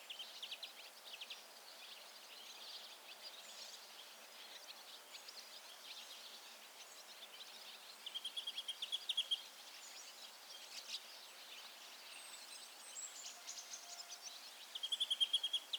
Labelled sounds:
European Greenfinch (Chloris chloris)
- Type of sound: song